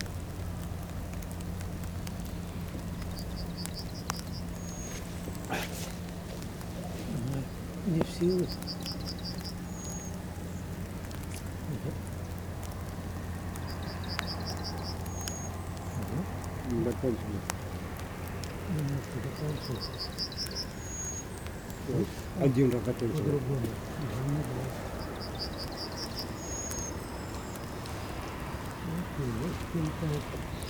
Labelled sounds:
Yellowhammer (Emberiza citrinella)
- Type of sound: song